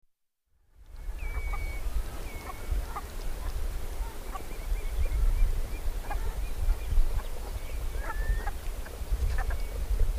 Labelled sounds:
Brant Goose (Branta bernicla)
- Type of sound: flight call
- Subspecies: bernicla
- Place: Terrington Marsh, Norfolk, United Kingdom
- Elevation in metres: 0
- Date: 2005-01-29 09:00
- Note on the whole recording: A small flock flying over salt marsh